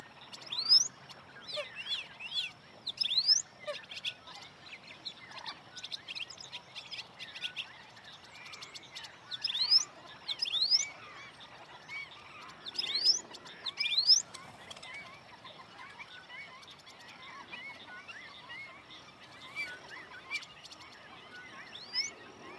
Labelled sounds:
White-throated Swallow (Hirundo albigularis)
- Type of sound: call
- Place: Port Alfred, Western District, Eastern Cape, South Africa
- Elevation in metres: 0
- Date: 2016-09-03 09:00
- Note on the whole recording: Two birds seen singing from a fence beside two large water pans in the early morning